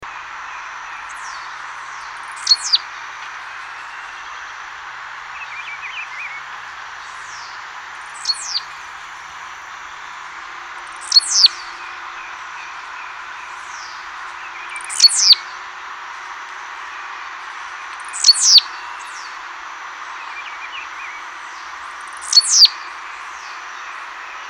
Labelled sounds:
Blue-black Grassquit (Volatinia jacarina)
- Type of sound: song
- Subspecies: splendens
- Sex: male
- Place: river east bank, across Apiaapati lodge, upper Suriname, Sipaliwini, Suriname
- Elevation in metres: 80
- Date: 2019-08-01 07:43
- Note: Ssp assumed from location